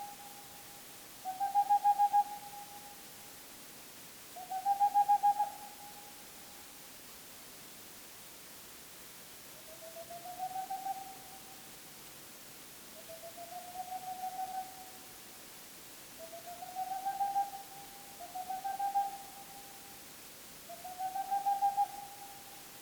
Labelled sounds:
Boreal Owl (Aegolius funereus)
- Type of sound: song